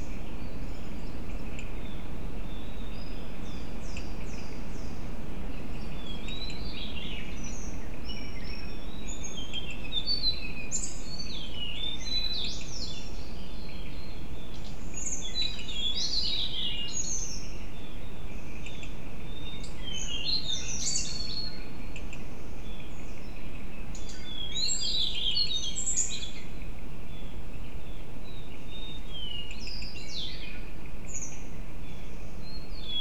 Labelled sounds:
White-bellied Blue Robin (Sholicola albiventris)
- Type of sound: song